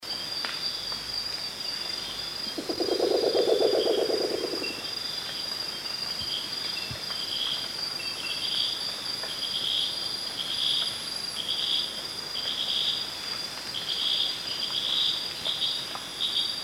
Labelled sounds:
Band-bellied Owl (Pulsatrix melanota)
- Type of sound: song
- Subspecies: melanota
- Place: Napo: Napo Galeras, Ecuador
- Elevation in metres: 1175
- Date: 2005-04-03 05:45